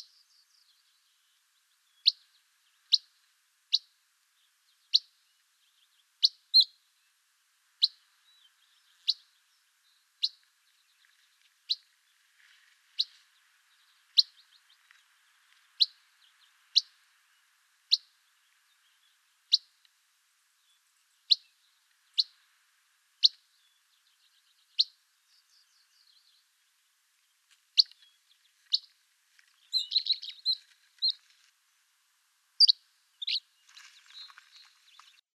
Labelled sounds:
American Dusky Flycatcher (Empidonax oberholseri)